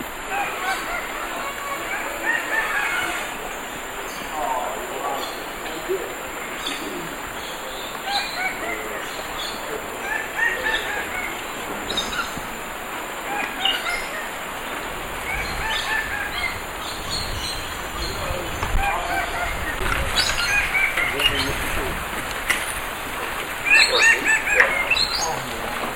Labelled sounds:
Sombre Kingfisher (Todiramphus funebris)
- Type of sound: call, song
- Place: Weda, Central Halmahera, North Maluku, Indonesia
- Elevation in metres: 80
- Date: 2015-09-28 09:00